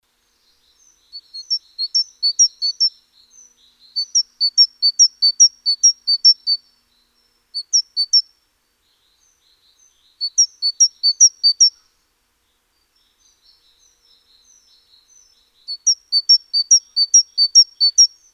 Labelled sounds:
Great Tit (Parus major)
- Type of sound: song
- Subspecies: major
- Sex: male
- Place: Warszawa (near Warsaw), Warszawa, Masovian Voivodeship, Poland
- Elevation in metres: 70
- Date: 2013-02-26 13:50
- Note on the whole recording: lonely bird, one from most common motives